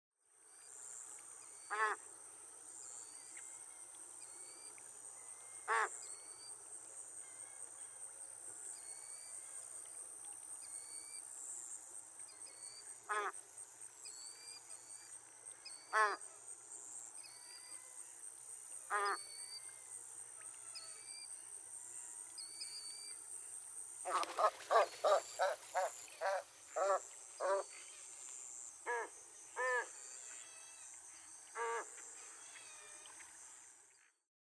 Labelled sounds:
American White Ibis (Eudocimus albus)
- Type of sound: call, flight call
- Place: Viera Wetlands, Florida, United States
- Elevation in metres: 10
- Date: 2013-09-08 08:36
- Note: disturbed by me walking by, then took flight later in recording